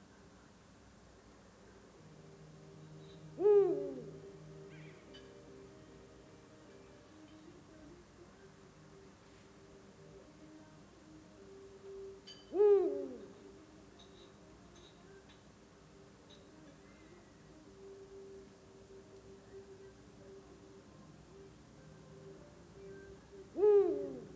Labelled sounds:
Eurasian Eagle-Owl (Bubo bubo)
- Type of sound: song